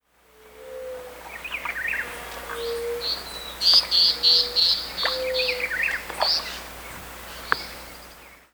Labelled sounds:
White-winged Swallow (Tachycineta albiventer)
- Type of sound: song
- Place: Caño Orosi, Finca Candalayes, Vereda Candalayes, Trinidad, Casanare, Colombia
- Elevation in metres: 180
- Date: 2012-07-15 07:00
- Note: Sabana.Reference:OHMJPLLPA1110